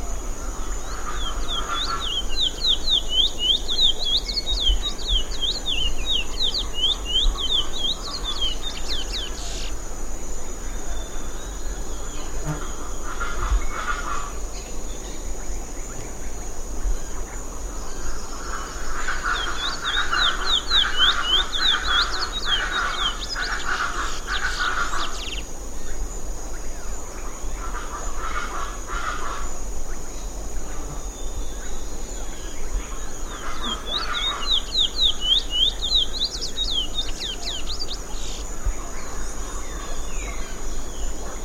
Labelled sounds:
Chestnut-bellied Seed Finch (Sporophila angolensis)
- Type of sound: song